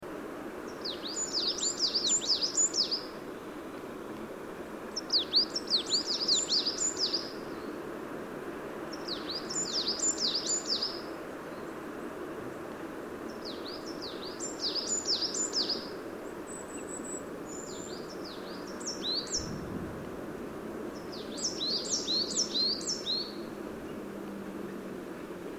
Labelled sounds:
Coal Tit (Periparus ater)
- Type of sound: song
- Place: Chamrousse, Isère, Auvergne-Rhône-Alpes, France
- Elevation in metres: 1700
- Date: 2018-12-31 08:00